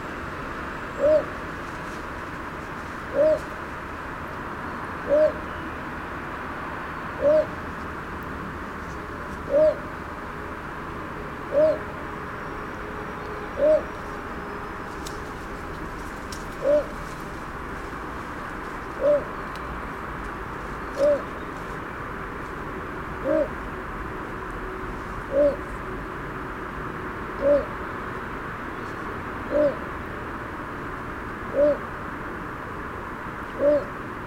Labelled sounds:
Little Bittern (Ixobrychus minutus)
- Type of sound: song evening